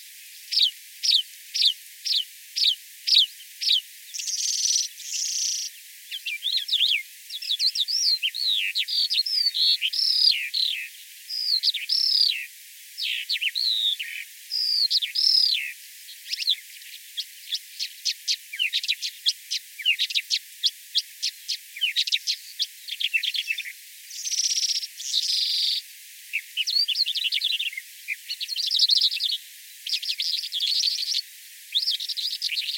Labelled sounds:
Calandra Lark (Melanocorypha calandra)
- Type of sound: song